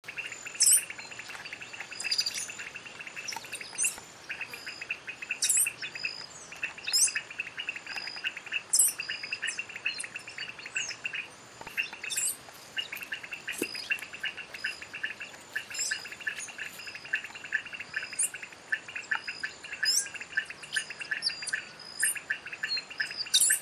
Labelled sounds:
Swallow Tanager (Tersina viridis)
- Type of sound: song
- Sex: male
- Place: Piscicultura - Goiânia, Goiânia, Goiás, Brazil
- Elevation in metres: 700
- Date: 2018-09-06 17:10